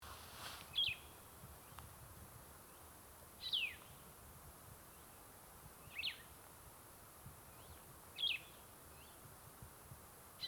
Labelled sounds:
Plumbeous Vireo (Vireo plumbeus)
- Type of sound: song
- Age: adult
- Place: Round Mountain, Nye County, Nevada, United States
- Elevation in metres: 2300
- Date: 2023-06-23 06:00
- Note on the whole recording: About 10m away in pinyon-juniper forest